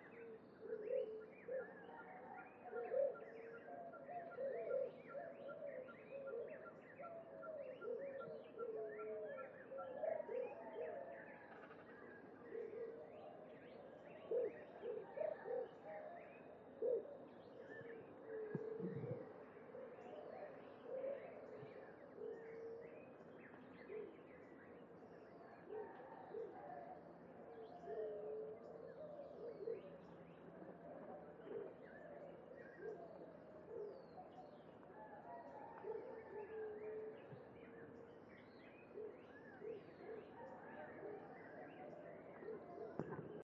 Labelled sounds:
Russet-crowned Motmot (Momotus mexicanus)
- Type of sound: call